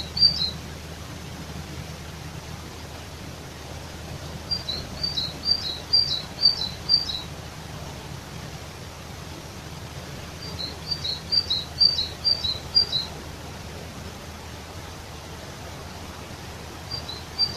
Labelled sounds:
Great Tit (Parus major)
- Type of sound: song